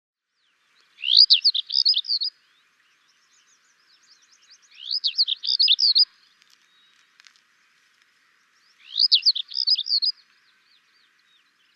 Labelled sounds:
Sykes's Lark (Galerida deva)
- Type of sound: song
- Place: Near Bonthagahalli, Mysore County, Karnataka, India
- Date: 2017-04-20 8:00
- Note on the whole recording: Song flight